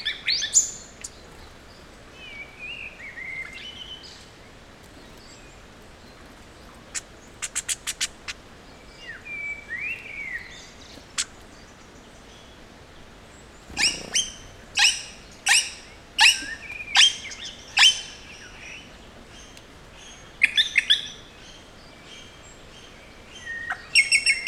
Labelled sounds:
Crimson Rosella (Platycercus elegans)
- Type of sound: call